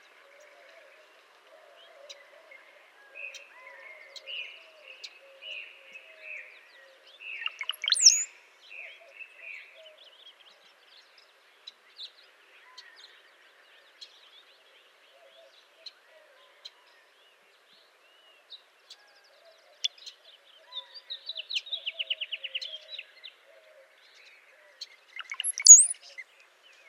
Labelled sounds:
Brown-headed Cowbird (Molothrus ater)